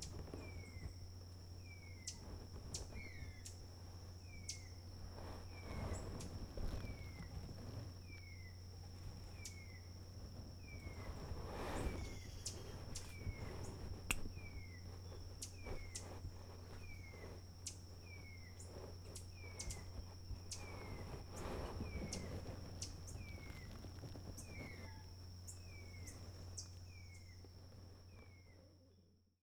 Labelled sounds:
Slaty-capped Shrike-Vireo (Vireolanius leucotis)
- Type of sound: song